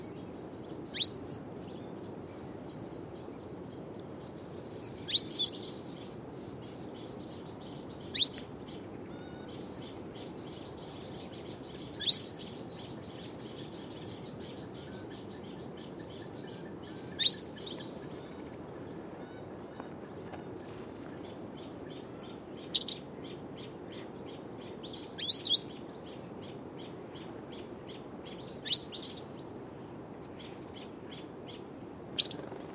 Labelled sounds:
Streaky-headed Seedeater (Crithagra gularis)
- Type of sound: call
- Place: San Souci, Alexandria, Eastern Cape, South Africa
- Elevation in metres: 240
- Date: 2017-07-15 11:00
- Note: A single-note call by a seedeater sitting in a bush on the roadside in mid winter